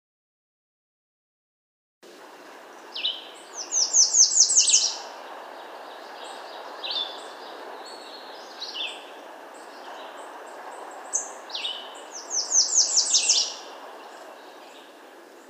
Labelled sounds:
American Redstart (Setophaga ruticilla)
- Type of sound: song
- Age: adult
- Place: South Valley (near Frewsburg), Cattaraugus County, New York, United States
- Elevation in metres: 600
- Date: 2023-05-14 09:30
- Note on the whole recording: High Pass Filter Used at 250 hZ, Normalized to -3dB. Background Species: Red-eyed Vireo, Veery, American Goldfinch, Rose-breasted Grosbeak, Northern Cardinal, Eastern Towhee, Ovenbird, Hooded Warbler